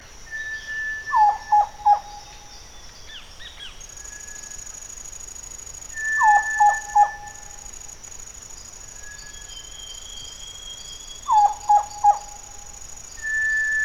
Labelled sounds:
Amazonian Antpitta (Hylopezus berlepschi)
- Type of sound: song
- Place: Carajás, Salobo area, Pará, Brazil
- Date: 2005-01-19 09:00
- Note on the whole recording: ID certainty 100%. (Archiv. tape 356 side A track 3 seq. A)